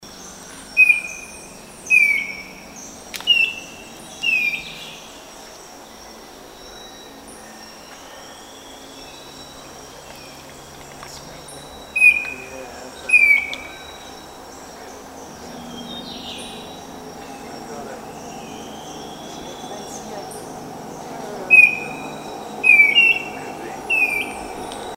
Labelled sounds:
Chestnut-backed Antbird (Poliocrania exsul)
- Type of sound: song
- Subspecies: occidentalis
- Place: Carara National Park, Puntarenas Province, Costa Rica
- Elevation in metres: 20
- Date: 2014-01-19 09:30